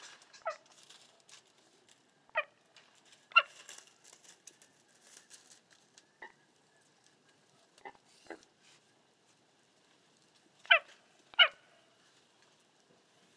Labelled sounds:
Pied-billed Grebe (Podilymbus podiceps)